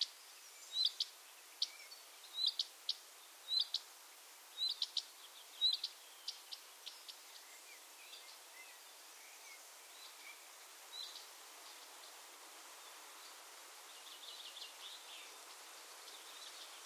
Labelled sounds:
Common Redstart (Phoenicurus phoenicurus)
- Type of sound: call